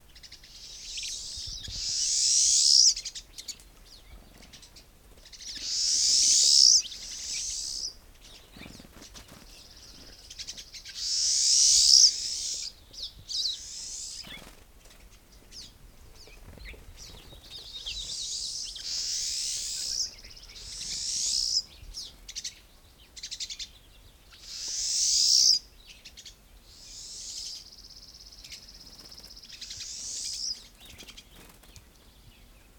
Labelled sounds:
Pine Siskin (Spinus pinus)
- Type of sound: alarm call, call
- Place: Lewis & Clark Caverns State Park, United States
- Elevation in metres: 1600
- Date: 2013-05-25 08:00
- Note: Foraging flock near feeders and interacting with Cassin's Finchs from mid-tree to tree tops up to 50 feet high